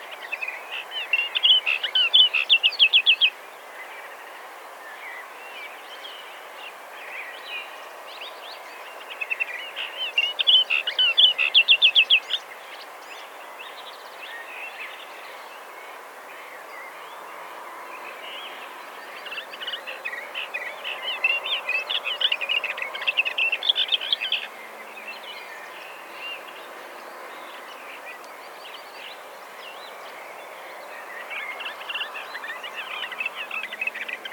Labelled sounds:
Booted Warbler (Iduna caligata)
- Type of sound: song